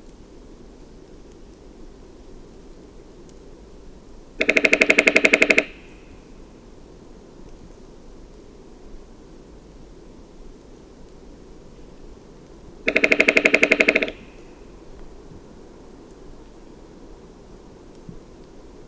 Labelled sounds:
Eurasian Three-toed Woodpecker (Picoides tridactylus)
- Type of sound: drumming